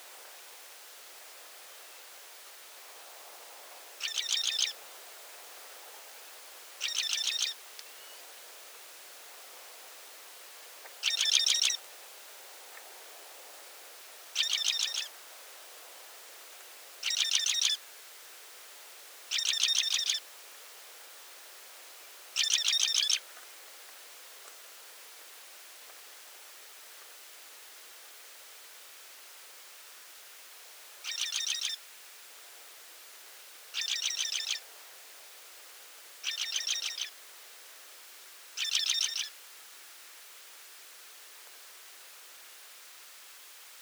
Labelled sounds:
Somali Fiscal (Lanius somalicus)
- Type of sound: song